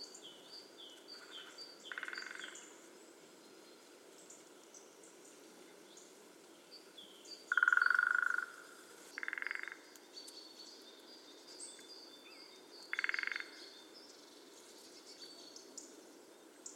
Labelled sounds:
Great Spotted Woodpecker (Dendrocopos major)
- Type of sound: drumming